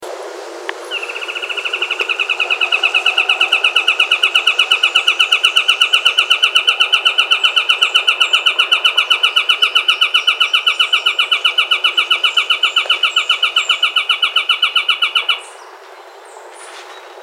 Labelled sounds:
Narino Tapaculo (Scytalopus vicinior)
- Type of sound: song
- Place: Distrito Metropolitano de Quito, Pichincha, Ecuador
- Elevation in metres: 1900
- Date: 2014-07-08 09:30